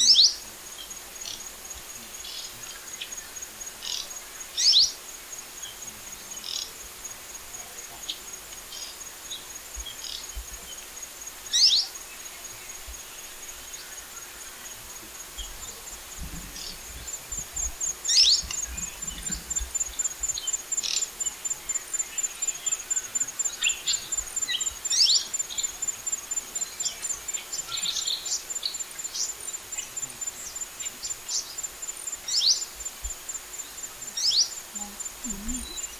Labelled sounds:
Purple Sunbird (Cinnyris asiaticus)
- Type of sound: call